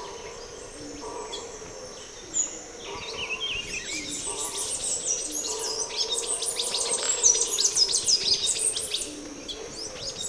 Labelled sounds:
Palm Tanager (Thraupis palmarum)
- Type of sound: song